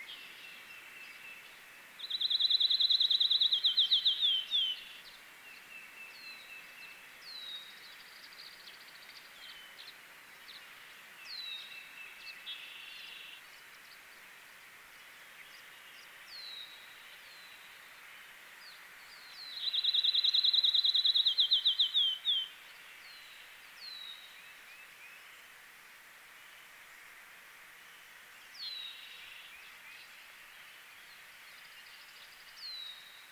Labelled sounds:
Field Sparrow (Spizella pusilla)
- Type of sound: song